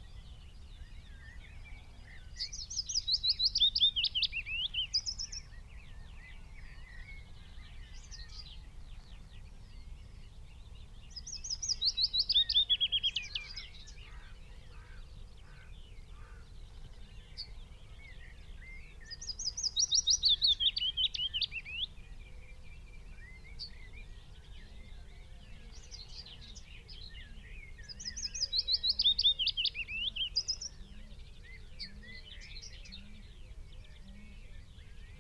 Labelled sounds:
Willow Warbler (Phylloscopus trochilus)
- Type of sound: song